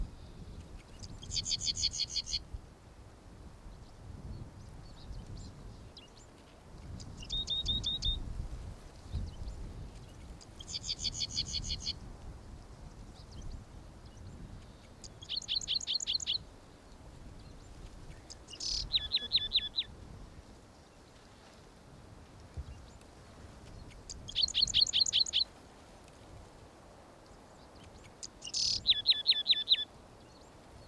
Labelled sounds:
Grass Wren (Cistothorus platensis)
- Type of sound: song
- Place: San Clemente del Tuyú, La Costa Partido, Buenos Aires Province, Argentina
- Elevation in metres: 0
- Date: 2022-11-25 10:30